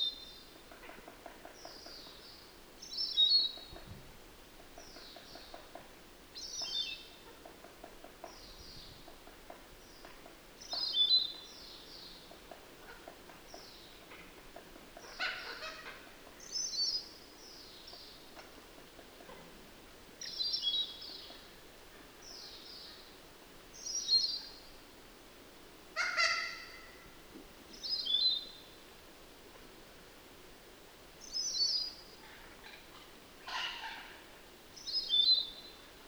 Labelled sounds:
Russet Nightingale-Thrush (Catharus occidentalis)
- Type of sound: song